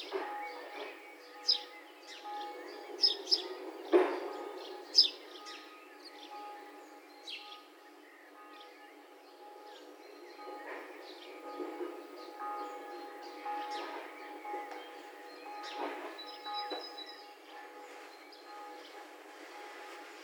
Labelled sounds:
House Sparrow (Passer domesticus)